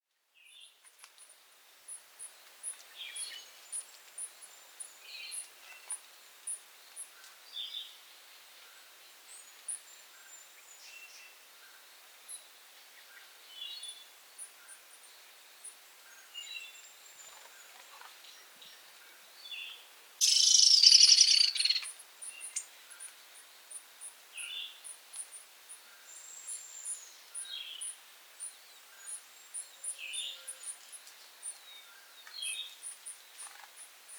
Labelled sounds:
Ochre-breasted Brushfinch (Atlapetes semirufus)
- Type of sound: call, song
- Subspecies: majusculus
- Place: Finca Buenos Aires, Vereda Los Alpes, Recetor, Casanare, Colombia
- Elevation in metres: 2050
- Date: 2015-04-11 07:30
- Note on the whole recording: ID accurancy: 100%. Habitat: Low montane second growth forest. Distance to mic: 20 m. Tascam DR-100MKII Reference: 150411_2332